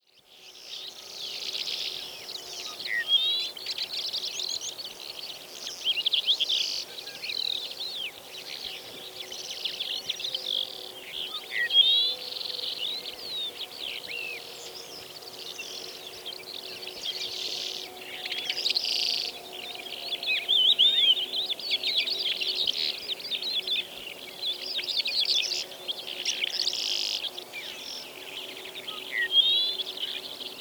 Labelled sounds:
Dupont's Lark (Chersophilus duponti)
- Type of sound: song
- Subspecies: duponti
- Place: steppes between Ontiñena and Candasnos, Los Monegros, Huesca, Aragon, Spain
- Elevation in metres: 300
- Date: 2021-03-13 08:00